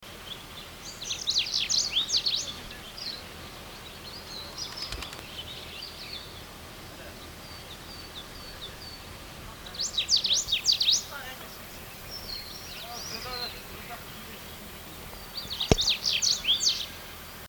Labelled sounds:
House Bunting (Emberiza sahari)
- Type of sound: song
- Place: Tafraoute, Anti-Atlas, Morocco
- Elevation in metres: 1050
- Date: 2009-02-17 09:00